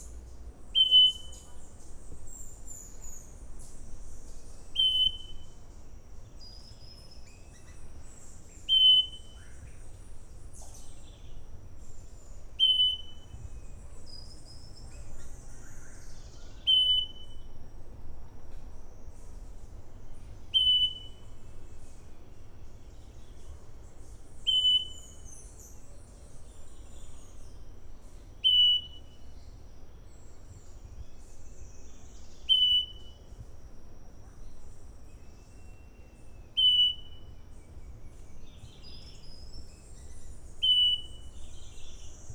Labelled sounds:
Southern Nightingale-Wren (Microcerculus marginatus)
- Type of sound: song
- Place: Jardin Botanico, Universidad Tecnologica de Pereira, Risaralda., Colombia
- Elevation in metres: 1500
- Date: 2019-04-12 08:00